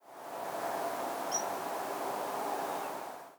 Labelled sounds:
Black Redstart (Phoenicurus ochruros)
- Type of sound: nocturnal flight call
- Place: Monument A Georges Brugmann (near Jette), Bruxelles, Belgium
- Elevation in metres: 40
- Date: 2021-04-09 02:52
- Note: NFC/nocmig-recording Editing: Hi-pass: >1KHz -6db, amplify +20db